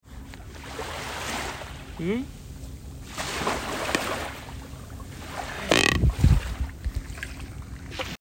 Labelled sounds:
Socotra Cormorant (Phalacrocorax nigrogularis)
- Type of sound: alarm call
- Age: adult
- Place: Dubai, Dubai, United Arab Emirates
- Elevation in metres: 0
- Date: 2022-08-24 08:00